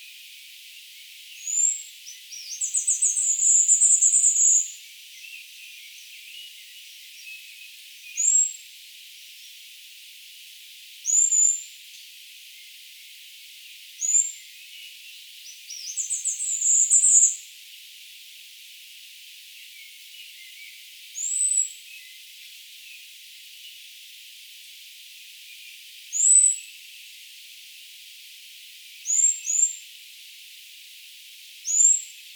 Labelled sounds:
Madeira Firecrest (Regulus madeirensis)